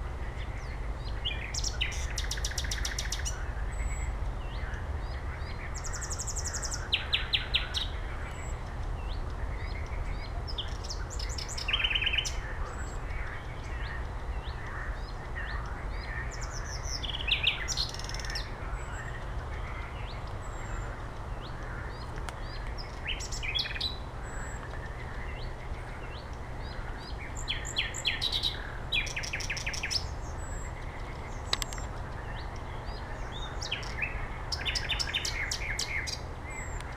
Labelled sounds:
Common Nightingale (Luscinia megarhynchos)
- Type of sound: song